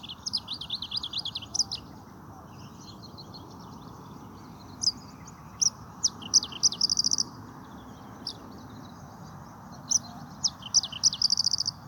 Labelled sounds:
Horsfield's Bush Lark (Mirafra javanica)
- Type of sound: song